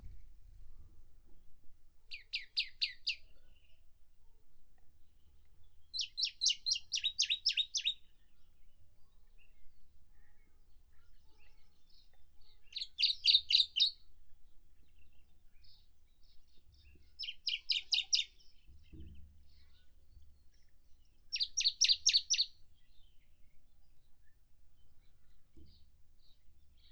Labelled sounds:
Dusky Warbler (Phylloscopus fuscatus)
- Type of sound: song, subsong
- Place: Lamaiin Hiid, Saixan-Ovoo, Dundgovi, Mongolia
- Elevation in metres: 1300
- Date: 2023-05-26 06:21